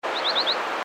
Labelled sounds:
Long-tailed Minivet (Pericrocotus ethologus)
- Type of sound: call
- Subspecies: laetus
- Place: Jigme Dorji National Park, Tashitang, Bhutan
- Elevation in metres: 1700
- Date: 2012-11-05 09:00
- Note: One bird flying from pine to pine above a river